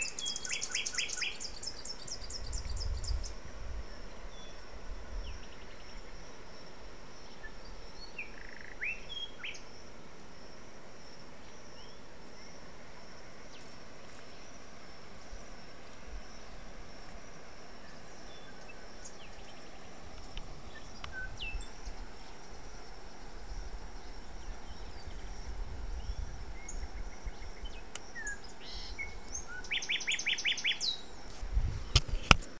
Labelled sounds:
Sinaloa Wren (Thryophilus sinaloa)
- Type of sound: song